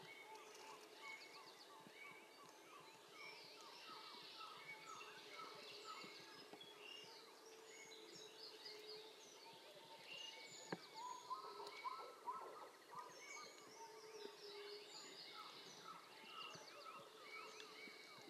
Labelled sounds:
Mountain Trogon (Trogon mexicanus)
- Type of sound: song